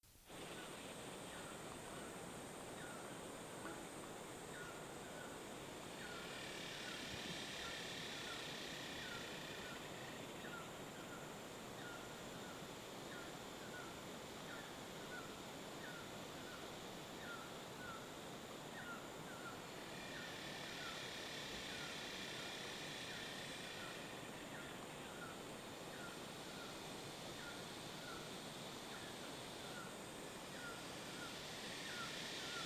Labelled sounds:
Yellow-throated Toucan (Ramphastos ambiguus)
- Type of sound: song
- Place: Alto río Yurayaco, La Esmeralda, San José de la Fragua, Caquetá, Colombia
- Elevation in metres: 1000
- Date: 2000-09-03